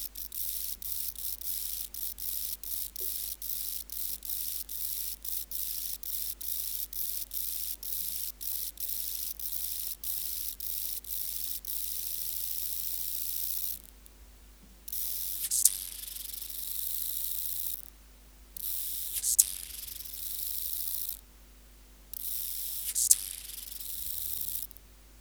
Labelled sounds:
Chorthippus karelini
- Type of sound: courtship song